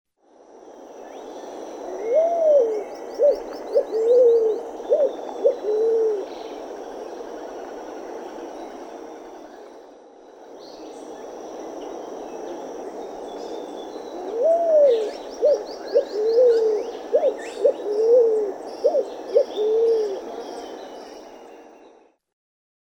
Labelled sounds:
Pale-vented Pigeon (Patagioenas cayennensis)
- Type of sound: song
- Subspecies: occidentalis
- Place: Manabí: Río Ayampe, Ecuador
- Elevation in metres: 50
- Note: Moore et al. 2013: Bird Sounds of Ecuador DVD. Interval shortened